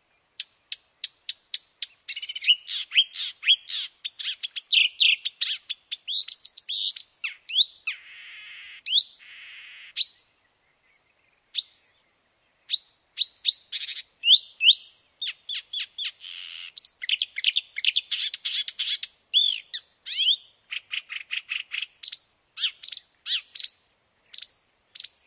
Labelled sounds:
Marsh Warbler (Acrocephalus palustris)